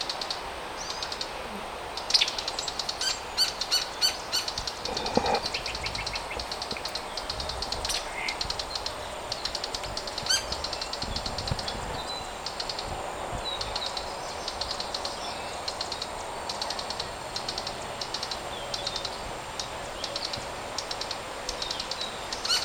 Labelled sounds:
Green Kingfisher (Chloroceryle americana)